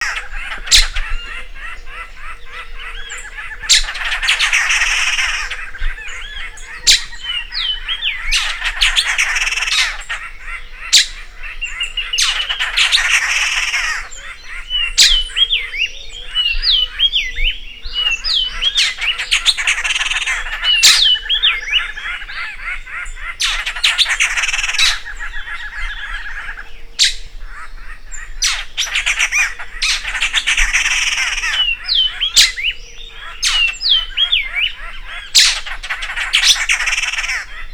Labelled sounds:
Black-headed Saltator (Saltator atriceps)
- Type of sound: call
- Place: Pooks Hill Lodge (near Springfield), Cayo District, Belize
- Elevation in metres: 90
- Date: 2023-04-22 05:53